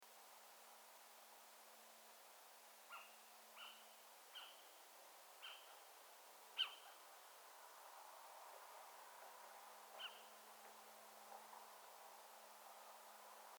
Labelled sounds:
Little Owl (Athene noctua)
- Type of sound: call, flight call
- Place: Otegem, Belgium
- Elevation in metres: 30
- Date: 2023-08-15 05:03